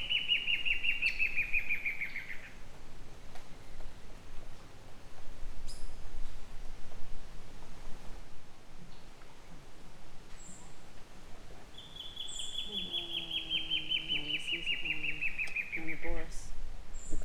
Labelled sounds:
Ash-breasted Antbird (Myrmoborus lugubris)
- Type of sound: song